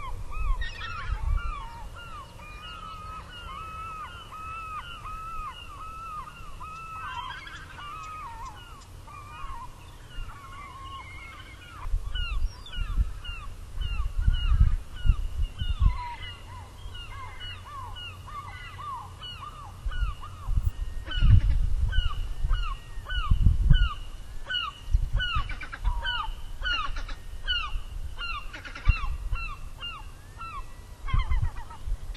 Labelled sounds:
Glaucous-winged Gull (Larus glaucescens)
- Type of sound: call